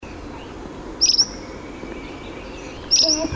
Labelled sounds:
Short-billed Minivet (Pericrocotus brevirostris)
- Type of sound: song
- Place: pangot, India
- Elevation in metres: 2000
- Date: 2012-05-23
- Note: huntig party